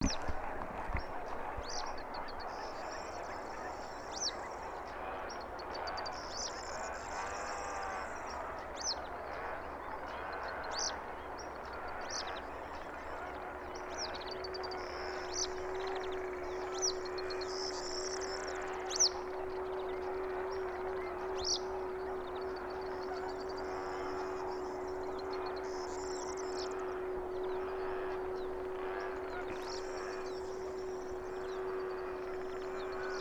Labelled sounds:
Western Yellow Wagtail (Motacilla flava)
- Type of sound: call, flight call
- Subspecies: iberiae
- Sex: male
- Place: Comarca de Antequera (near Fuente de Piedra), Málaga, Andalucía, Spain
- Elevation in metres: 420
- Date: 2015-04-23 09:00